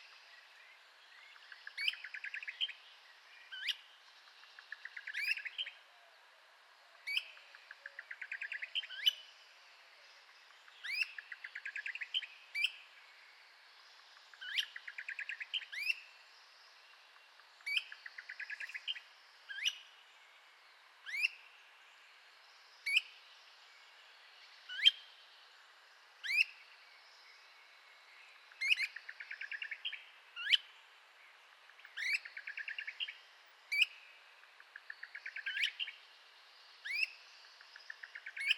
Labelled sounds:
Nutting's Flycatcher (Myiarchus nuttingi)
- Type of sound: dawn song